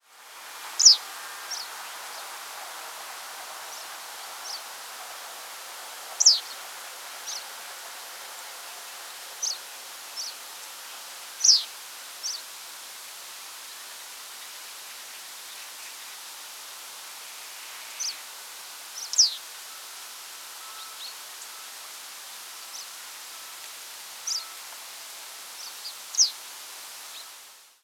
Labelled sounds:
Pallas's Reed Bunting (Emberiza pallasi)
- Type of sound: call
- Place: 大宁水库及其东部永定河废弃河道, Beijing, China
- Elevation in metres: 60
- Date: 2022-10-30 11:17